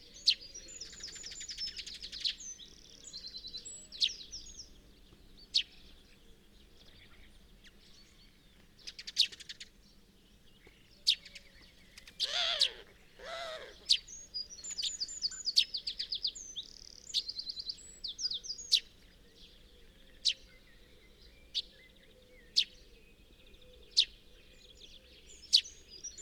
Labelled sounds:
Eurasian Tree Sparrow (Passer montanus)
- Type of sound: call